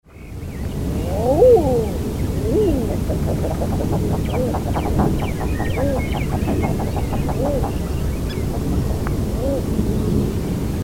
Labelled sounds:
Common Eider (Somateria mollissima)
- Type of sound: call
- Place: Hallands Väderö, Sweden
- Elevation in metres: 0
- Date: 2019-05-21 07:30
- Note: Male and females